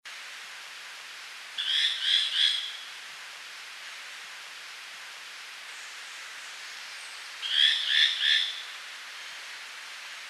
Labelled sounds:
Pernambuco Foliage-gleaner (Automolus lammi)
- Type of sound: song
- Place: Fazenda Pedra Branca, Estação Ecológica de Murici, Murici, Alagoas, Brazil
- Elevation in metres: 420
- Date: 2017-09-03 8:50